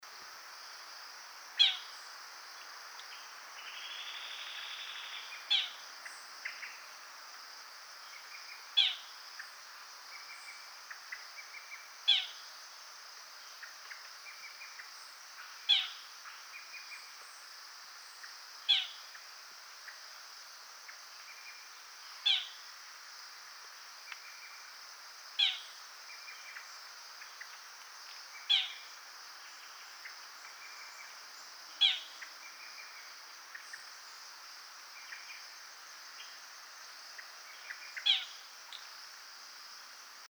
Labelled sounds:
Kinglet Manakin (Machaeropterus regulus)
- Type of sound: alarm call, call
- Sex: male
- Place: União Biological Reserve, Casimiro de Abreu / Rio das Ostras, Rio de Janeiro, Brazil
- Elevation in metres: 50
- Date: 2015-04-22 07:50